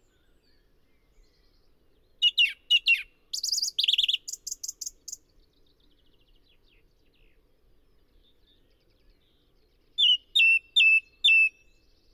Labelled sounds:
Song Thrush (Turdus philomelos)
- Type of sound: song